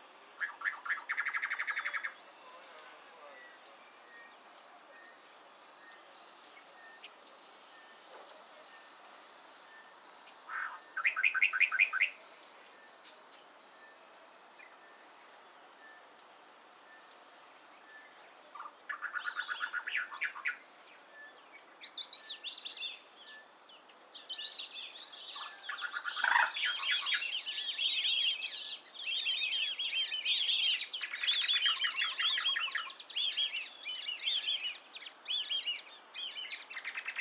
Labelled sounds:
Lesser Swamp Warbler (Acrocephalus gracilirostris)
- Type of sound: song